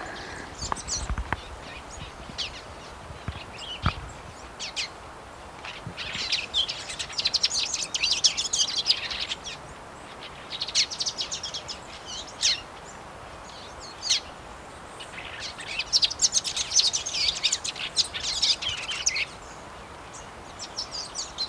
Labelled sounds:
Black-and-white Seedeater (Sporophila luctuosa)
- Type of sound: song